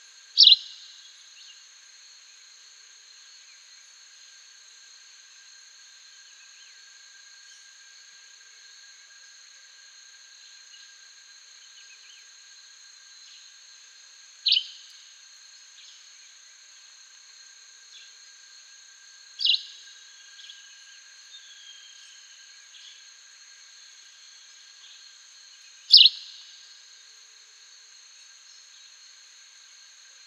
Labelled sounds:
Yellow-green Vireo (Vireo flavoviridis)
- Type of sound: song